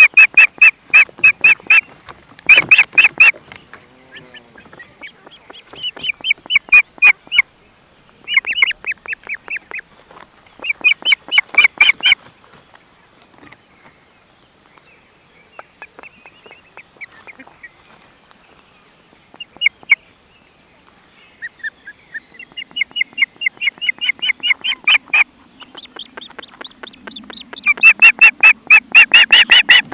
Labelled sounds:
Western Osprey (Pandion haliaetus)
- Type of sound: call